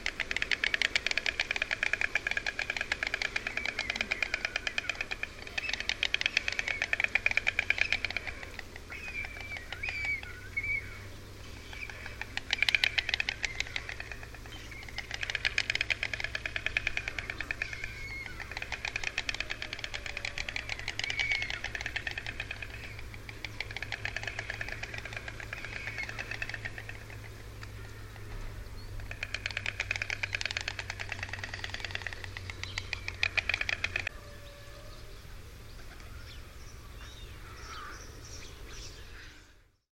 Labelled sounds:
White Stork (Ciconia ciconia)
- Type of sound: begging call